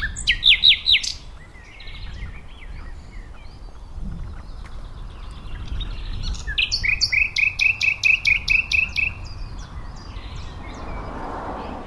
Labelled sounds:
Common Nightingale (Luscinia megarhynchos)
- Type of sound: song